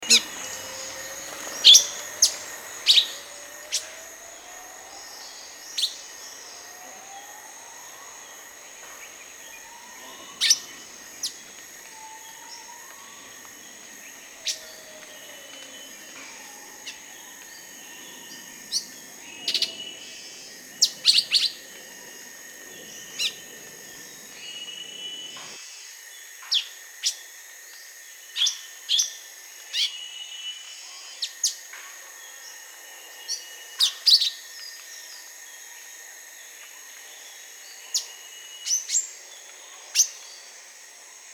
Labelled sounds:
Blue-winged Leafbird (Chloropsis moluccensis)
- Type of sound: song
- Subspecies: moluccensis
- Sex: male
- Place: Johor, Panti Forest Reserve, Bunker Trail, cKm5, Malaysia
- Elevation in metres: 50
- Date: 2012-12-08 09:52